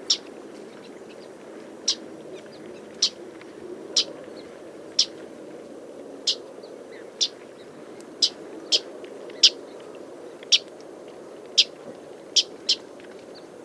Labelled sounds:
Common Yellowthroat (Geothlypis trichas)
- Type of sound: call